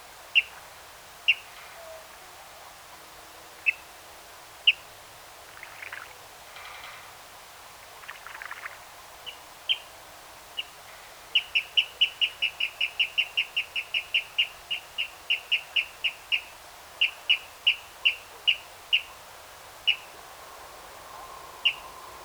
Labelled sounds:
Water Rail (Rallus aquaticus)
- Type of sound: song